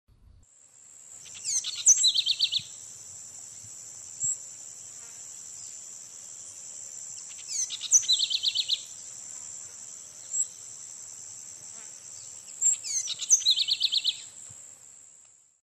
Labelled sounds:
House Wren (Troglodytes aedon)
- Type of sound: song
- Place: Nicaragua La Flor/El rama, Nicaragua
- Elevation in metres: 0